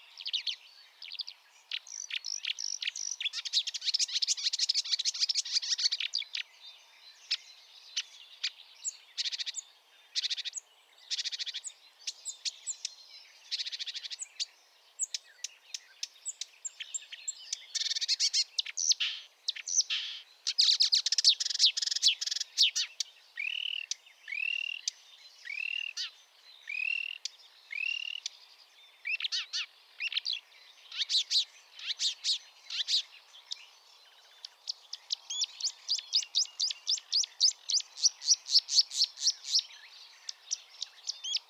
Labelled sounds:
Marsh Warbler (Acrocephalus palustris)
- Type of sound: song